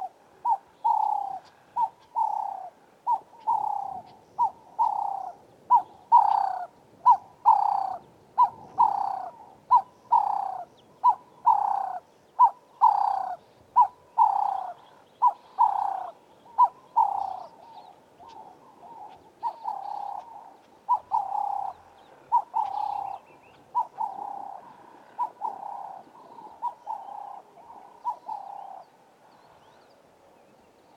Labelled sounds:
Ring-necked Dove (Streptopelia capicola)
- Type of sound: call